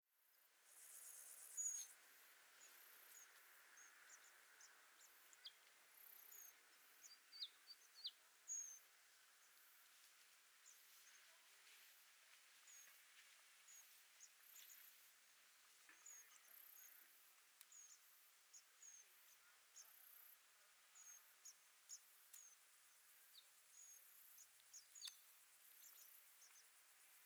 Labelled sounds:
White-browed Tit-warbler (Leptopoecile sophiae)
- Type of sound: begging call, call
- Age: adult, juvenile
- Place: Myk, Zaamin District, Jizzakh Region, Uzbekistan
- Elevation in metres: 2400
- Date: 2021-06-16 16:25